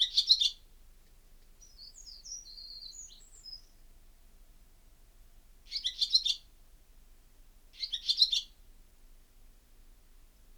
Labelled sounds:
Barn Swallow (Hirundo rustica)
- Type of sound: song